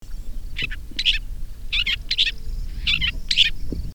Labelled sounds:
Woodchat Shrike (Lanius senator)
- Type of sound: song
- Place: Aumelas, Hérault, Languedoc-Roussillon Midi-Pyrénées, France
- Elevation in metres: 260
- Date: 2016-05-11 11:30